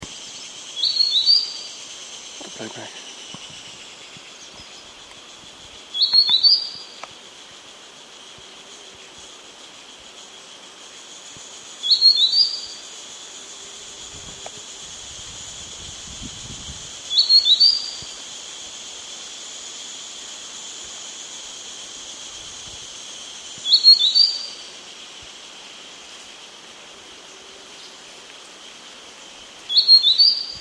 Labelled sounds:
Grey-headed Canary-flycatcher (Culicicapa ceylonensis)
- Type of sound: song
- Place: Below Bompu Camp Eagles Nest at 1200 m, India
- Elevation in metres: 2200
- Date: 2013-04-05 11:00